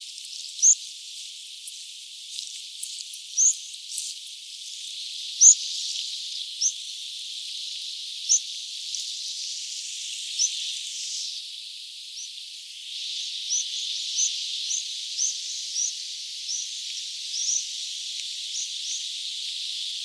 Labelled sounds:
Water Pipit (Anthus spinoletta)
- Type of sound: call
- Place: Augsburg, Lech km 47, 0--km 50, 4, Germany
- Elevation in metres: 500
- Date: 2013-11-30 09:00
- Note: in mixed forest at the riverside of "Lech" -- sono looks like "flight call"